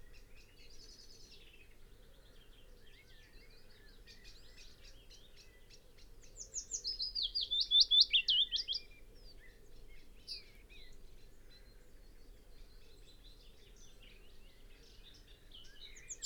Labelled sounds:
Willow Warbler (Phylloscopus trochilus)
- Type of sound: song